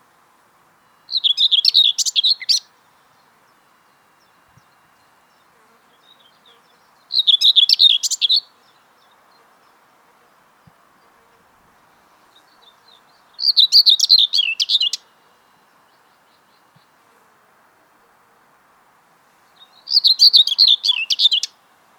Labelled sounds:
Common Whitethroat (Curruca communis)
- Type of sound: song